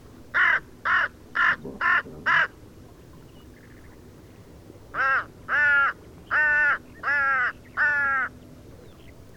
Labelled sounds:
Carrion Crow (Corvus corone)
- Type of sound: call
- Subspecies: orientalis
- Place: Kyzyltan Lake, Kazakhstan
- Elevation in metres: 644
- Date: 2011-04-05 08:45